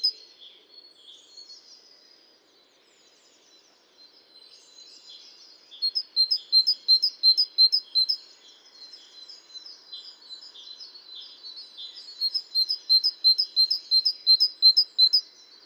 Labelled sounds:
Great Tit (Parus major)
- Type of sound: song